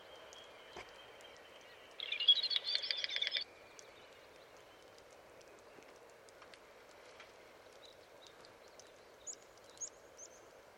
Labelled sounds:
Great Snipe (Gallinago media)
- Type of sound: Lekking, display
- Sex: male
- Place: Brensholmen, Norway
- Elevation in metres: 5
- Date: 2014-05-24 07:30
- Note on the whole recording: Bird on migration, not on breeding ground